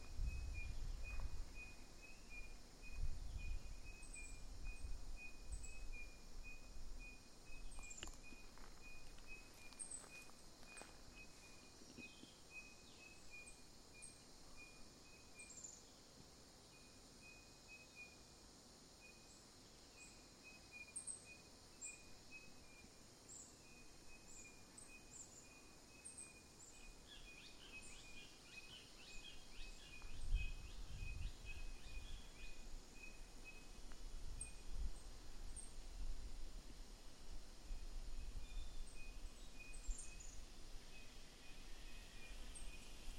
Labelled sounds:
Blue-faced Parrotfinch (Erythrura trichroa)
- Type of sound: call
- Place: Mount Carbine, Mareeba Shire, Queensland, Australia
- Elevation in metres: 1000
- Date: 2020-03-03 10:30
- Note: No modification. Same small flock as in XC620230